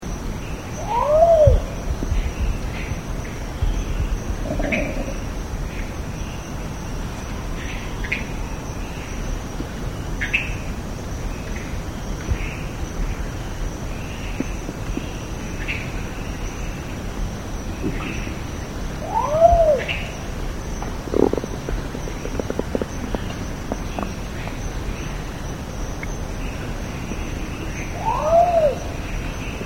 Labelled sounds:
Long-tailed Potoo (Nyctibius aethereus)
- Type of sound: song
- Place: Serranía Sadiri, Madidi NP, La Paz, Bolivia
- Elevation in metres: 500
- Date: 1999-11-29 5:23
- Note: At 900 m